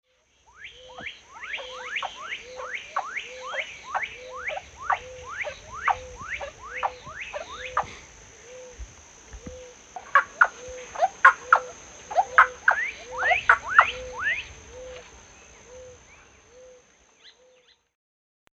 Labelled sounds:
Bicolored Wren (Campylorhynchus griseus)
- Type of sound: song
- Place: Hato Masagual, Venezuela
- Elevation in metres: 150